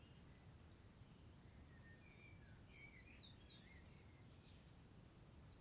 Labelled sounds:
Iberian Chiffchaff (Phylloscopus ibericus)
- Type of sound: song
- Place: Great Britain (near Newburgh), Aberdeenshire, Scotland, United Kingdom
- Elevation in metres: 10
- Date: 2019-05-20 15:00